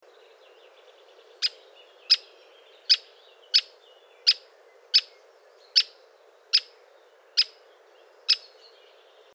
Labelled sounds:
Great Spotted Woodpecker (Dendrocopos major)
- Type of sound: call
- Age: juvenile
- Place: Dune reserve near Castricum, Noord-Holland, Netherlands
- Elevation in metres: 0
- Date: 2009-06-07 15:02
- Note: Seems to me that this call of a recently fledged juvenile is more 'kick' than 'keek' which adult bird produce